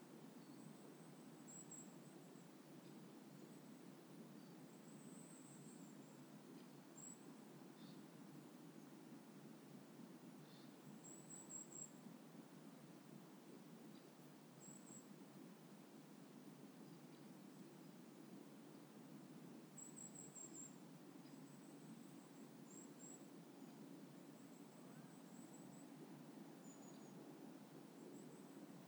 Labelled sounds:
Goldcrest (Regulus regulus)
- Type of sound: call